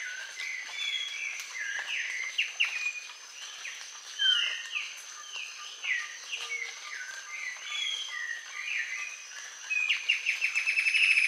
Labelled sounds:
Straight-billed Woodcreeper (Dendroplex picus)